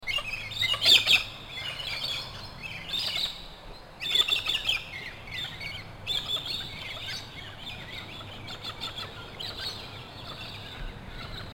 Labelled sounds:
Galah (Eolophus roseicapilla)
- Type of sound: flight call
- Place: Echuca, Campaspe Shire, Victoria, Australia
- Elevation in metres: 100
- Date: 2020-07-06 16:00
- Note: A flock of birds in flight near the Campaspe River